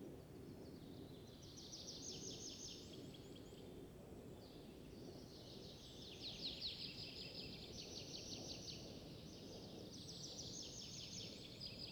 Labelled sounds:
Tree Pipit (Anthus trivialis)
- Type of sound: song